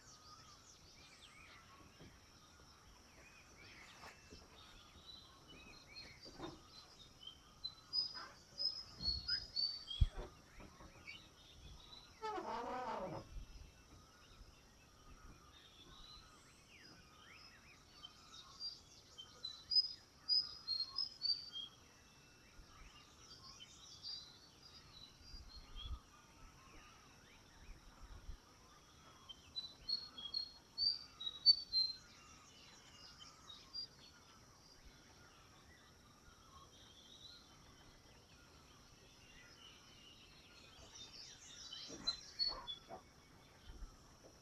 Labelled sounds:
White-throated Fantail (Rhipidura albicollis)